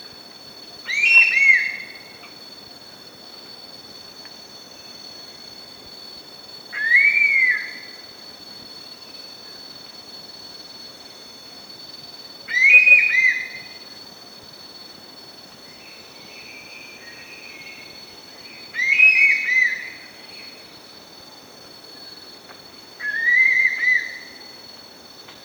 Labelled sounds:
Philippine Serpent Eagle (Spilornis holospilus)
- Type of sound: call
- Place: Pagbilao, Quezon, Calabarzon, Philippines
- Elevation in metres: 170
- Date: 1985-04-14 08:25
- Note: One bird perched in canopy, replying to second, flying bird on slope above main road